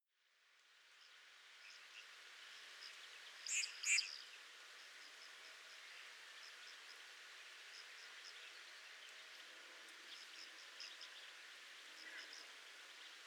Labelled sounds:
Red-crested Pochard (Netta rufina)
- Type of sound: call
- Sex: male
- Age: adult
- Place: Vogelkijkscherm Bosmankade (near Reeuwijk), Bodegraven-Reeuwijk, Zuid-Holland, Netherlands
- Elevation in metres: 0
- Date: 2020-05-20 15:55